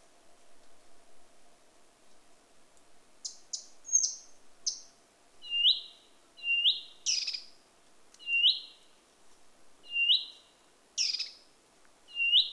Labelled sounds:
Blyth's Reed Warbler (Acrocephalus dumetorum)